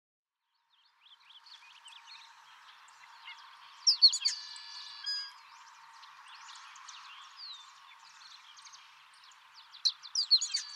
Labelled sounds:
Yellow-winged Blackbird (Agelasticus thilius)
- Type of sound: song
- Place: Plata Lagoon east of La Para, Mar Chiquita, Córdoba, Argentina
- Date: 2013-10-29 09:00